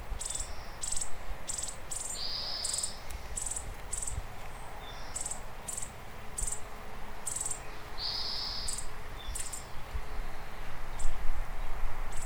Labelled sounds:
Chipping Sparrow (Spizella passerina)
- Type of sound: call